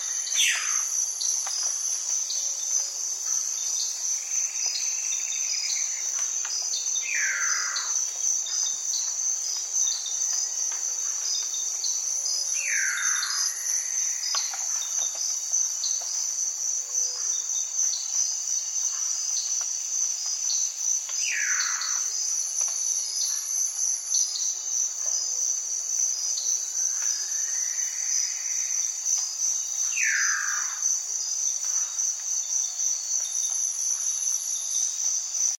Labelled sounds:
Fulvous Antshrike (Frederickena fulva)
- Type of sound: call